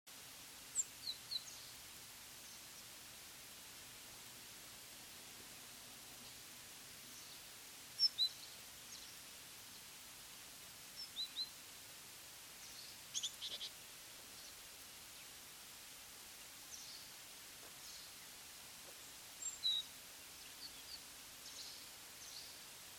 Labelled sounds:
Great Tit (Parus major)
- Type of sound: call
- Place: universidad pablo olavide, sevilla, andalucía, Spain
- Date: 2015-11-29